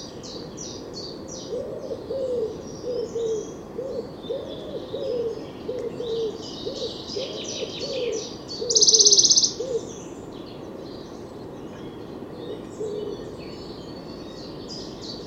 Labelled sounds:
Western Bonelli's Warbler (Phylloscopus bonelli)
- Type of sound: song